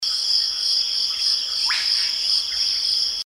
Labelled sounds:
Mountain Sooty Boubou (Laniarius poensis)
- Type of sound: call
- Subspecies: camerunensis
- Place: Mount Kupe, Max's Trail, Nyasoso, Cameroon
- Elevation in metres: 1300
- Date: 2012-03-31
- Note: Single call from a bird moving through understory in thick forest